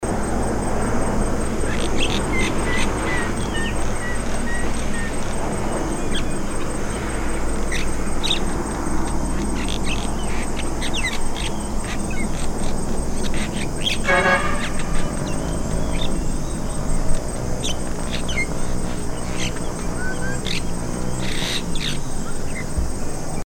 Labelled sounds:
Vinous-breasted Starling (Acridotheres burmannicus)
- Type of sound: song
- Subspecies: leucocephalus
- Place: Seima Biodiversity Conservation Area - ONP Trail, Cambodia
- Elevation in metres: 140
- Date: 2012-03-20 10:00
- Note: Singing from the top of small bush near the edge of the forest in recently opened land. Unfortunately a lot of traffic on this recording